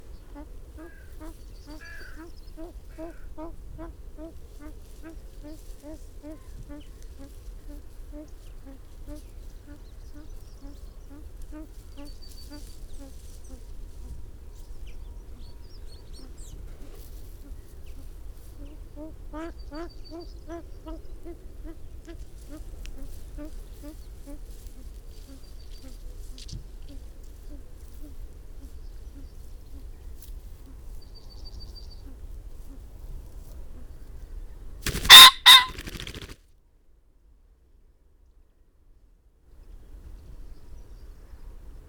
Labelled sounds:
Common Pheasant (Phasianus colchicus)
- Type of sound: call
- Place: Ryedale District (near Helperthorpe), North Yorkshire, England, United Kingdom
- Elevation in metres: 90
- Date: 2018-04-24 06:25